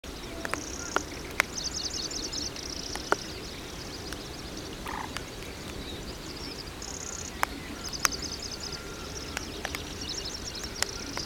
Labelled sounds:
Common Moorhen (Gallinula chloropus)
- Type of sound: call
- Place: Khasan, Khasanskiy rayon, Primorskiy kray, Russian Federation
- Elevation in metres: 30
- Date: 2015-05-26 16:30